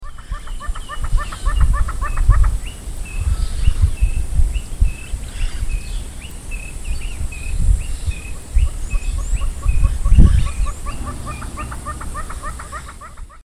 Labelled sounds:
Greater Honeyguide (Indicator indicator)
- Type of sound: song
- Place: Zam area, Burkina Faso
- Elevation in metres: 280
- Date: 2011-05-15 08:30